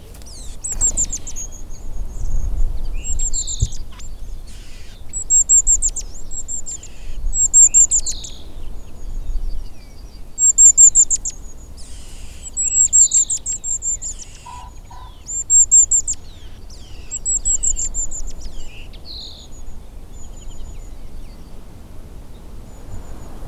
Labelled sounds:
Long-tailed Tit (Aegithalos caudatus)